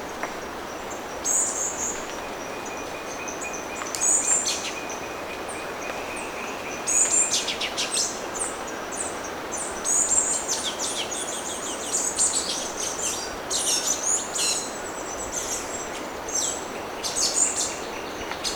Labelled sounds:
Ochre-breasted Tanager (Chlorothraupis stolzmanni)